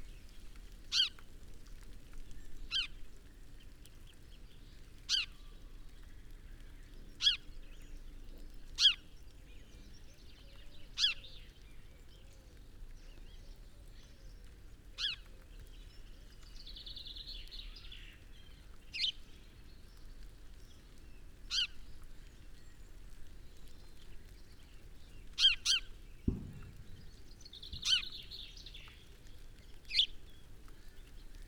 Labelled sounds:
Eurasian Tree Sparrow (Passer montanus)
- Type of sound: call